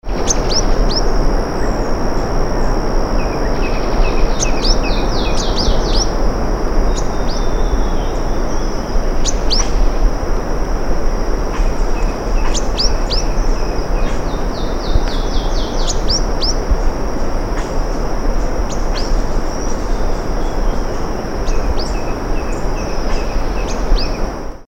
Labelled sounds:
White-winged Tanager (Piranga leucoptera)
- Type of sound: call
- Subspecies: ardens
- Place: Quita Calzones, Manu Road, Cusco, Peru
- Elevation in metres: 1000
- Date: 2009-06-23 8:25